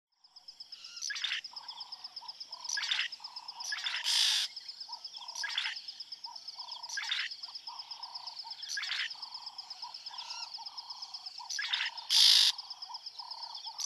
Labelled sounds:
Long-tailed Fiscal (Lanius cabanisi)
- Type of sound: song
- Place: Kilimanjaro Golf and Wildlife Estate, Usa River, Arusha, Tanzania
- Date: 2019-11-10 06:00